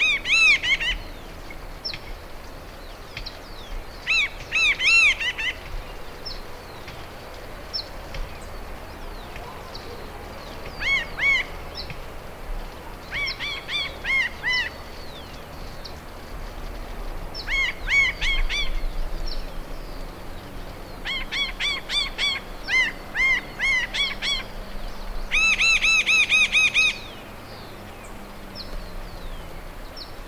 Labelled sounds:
Southern Mountain Cacique (Cacicus chrysonotus)
- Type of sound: song